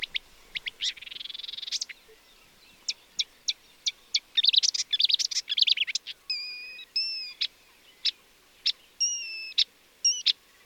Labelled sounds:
Marsh Warbler (Acrocephalus palustris)
- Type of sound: song
- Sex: male
- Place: Bernissart, Hainaut, Wallonie, Belgium
- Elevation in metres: 20
- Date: 2020-05-24 08:30
- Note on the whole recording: Ditch with 3 Acro palutris, HP Filter 1000HZ, -6dB. Telinga Pro 5 +Mixpre 3